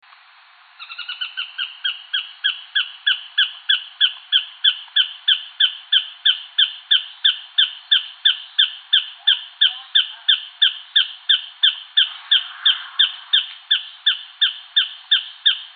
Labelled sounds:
Choco Tapaculo (Scytalopus chocoensis)
- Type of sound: song
- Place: Queremal, Valle del Cauca, Colombia
- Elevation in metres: 1400
- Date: 2017-09-16 16:52
- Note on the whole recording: Same bird as XC387616 just before. Now a more full song with longer series. Roadside forest, understorey